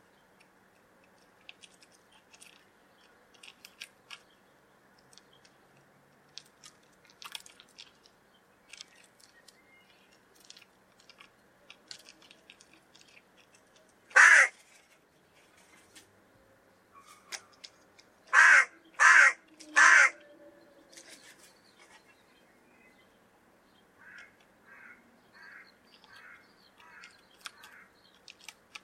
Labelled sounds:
Hooded Crow (Corvus cornix)